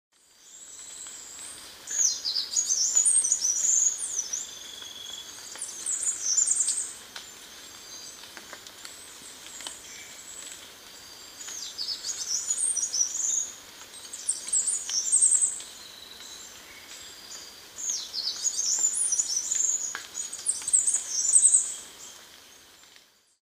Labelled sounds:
Mountain Wren (Troglodytes solstitialis)
- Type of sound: song
- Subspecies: solstitialis
- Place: Esmeraldas: El Cristal Alto, Río Pachamama valley, Ecuador
- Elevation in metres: 1250
- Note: Moore et al. 2013: Bird Sounds of Ecuador DVD 2 birds in territorial dispute